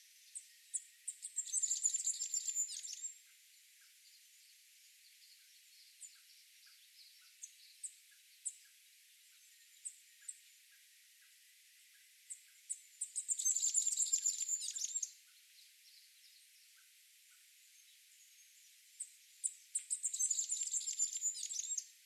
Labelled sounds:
Masked Flowerpiercer (Diglossa cyanea)
- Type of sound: song